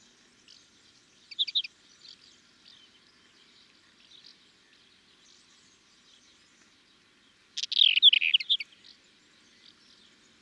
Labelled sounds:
Western Black-eared Wheatear (Oenanthe hispanica)
- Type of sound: song